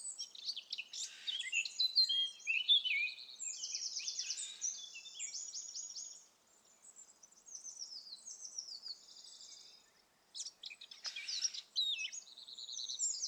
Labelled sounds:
Eurasian Blackcap (Sylvia atricapilla)
- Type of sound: song